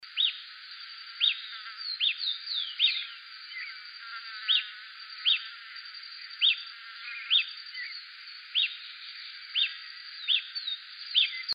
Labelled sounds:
Bran-colored Flycatcher (Myiophobus fasciatus)
- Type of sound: call
- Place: Congonhas, Minas Gerais State, Brazil
- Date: 2009-11-21 07:45